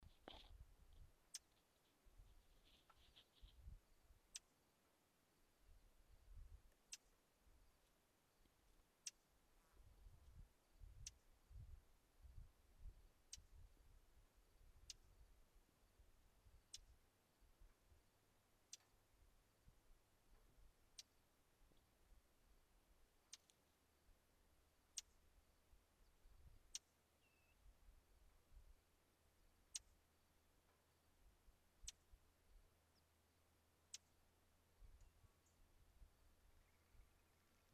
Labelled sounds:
Brown Thrasher (Toxostoma rufum)
- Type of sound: alarm call
- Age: adult
- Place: Nunn, Weld County, Colorado, United States
- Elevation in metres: 1600
- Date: 2020-08-23 09:00